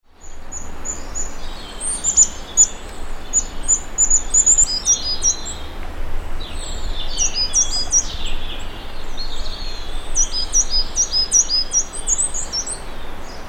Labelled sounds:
Coal Tit (Periparus ater)
- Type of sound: call, song
- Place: Sisalde, Ames, A Coruña, Galicia, Spain
- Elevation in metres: 30
- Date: 2022-01-17 18:30
- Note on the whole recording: Two birds singing and uttering high pitched calls while chasing each other through the twigs